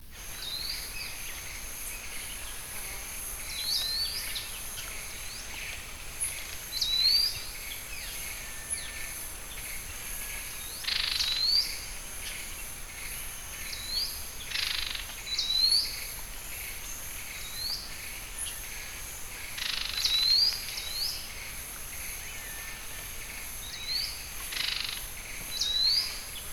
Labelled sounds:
Forest Elaenia (Myiopagis gaimardii)